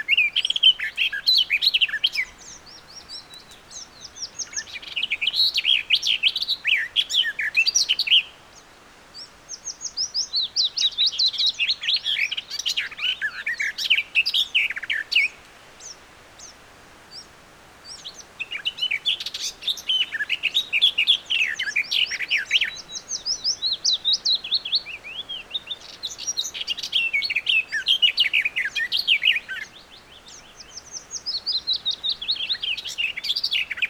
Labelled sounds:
Garden Warbler (Sylvia borin)